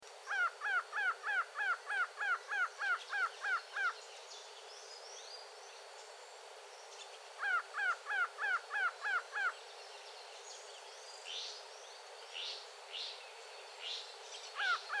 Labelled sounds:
Variable Antshrike (Thamnophilus caerulescens)
- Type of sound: song
- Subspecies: cearensis
- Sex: male
- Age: adult
- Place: Guaramiranga, Ceará, Brazil
- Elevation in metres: 850
- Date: 2023-10-15 05:50
- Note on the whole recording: Each cut was after a new playback, same individual recorded between 05:47 and ~06:02